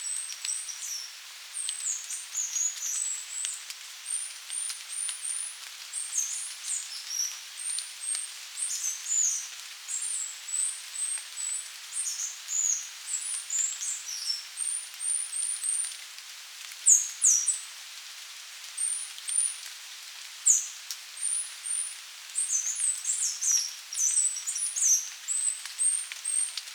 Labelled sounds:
Olive Finch (Arremon castaneiceps)
- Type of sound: song